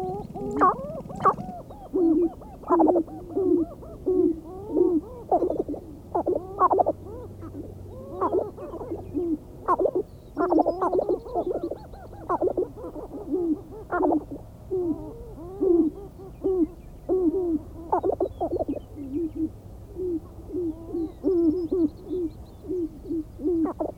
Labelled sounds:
Sharp-tailed Grouse (Tympanuchus phasianellus)